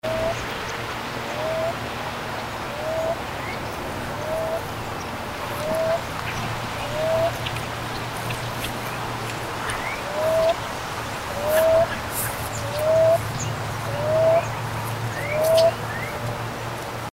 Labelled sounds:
Common Ground Dove (Columbina passerina)
- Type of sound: call
- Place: Sugarbush Dr, Holiday, Pasco, Florida, United States
- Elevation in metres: 0
- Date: 2013-04-04 09:30
- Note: Bird calling from a tree in open brushy habitat